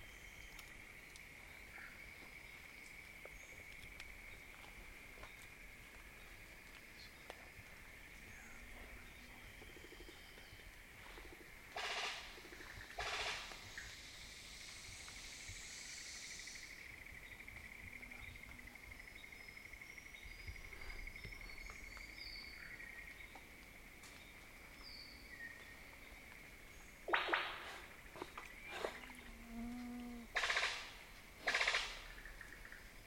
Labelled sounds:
Brown Sicklebill (Epimachus meyeri)
- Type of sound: call